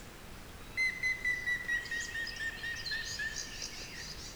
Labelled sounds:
Grey-headed Woodpecker (Picus canus)
- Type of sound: song
- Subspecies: canus
- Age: adult
- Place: Nagybörzsöny, Szob District, Pest County, Hungary
- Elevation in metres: 420
- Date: 2014-04-02 06:00
- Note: Not modified. Mature deciduous forest near a clearcut area, but no exact coordinates. The bird responded to imitation of its song by whistling